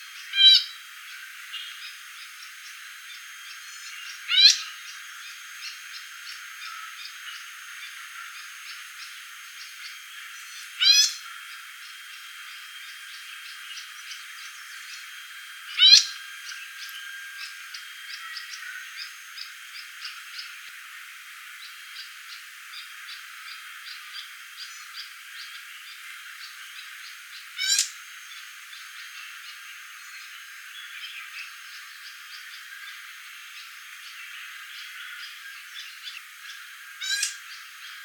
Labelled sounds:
Grey-backed Camaroptera (Camaroptera brevicaudata)
- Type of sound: call
- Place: Arusha, Arusha, Arusha Region, Tanzania
- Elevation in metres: 1500
- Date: 2018-06-08 16:30